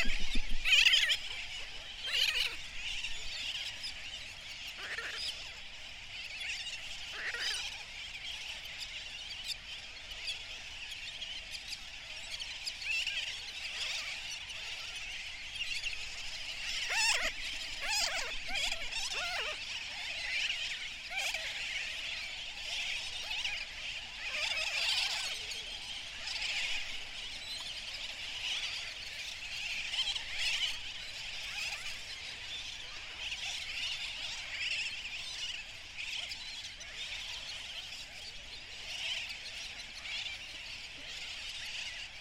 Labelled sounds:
Sooty Tern (Onychoprion fuscatus)
- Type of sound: call